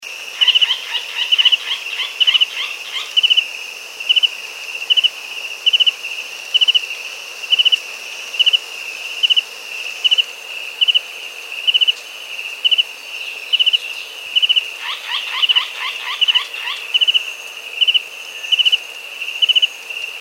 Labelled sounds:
Pale-bellied Tyrant-Manakin (Neopelma pallescens)
- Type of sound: call
- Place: Araripe National Forest, Crato, Ceará State, Brazil
- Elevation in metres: 950
- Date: 2006-01-08 16:35